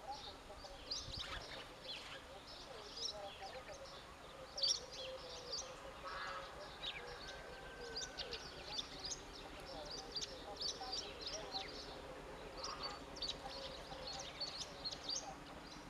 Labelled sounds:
Eurasian Tree Sparrow (Passer montanus)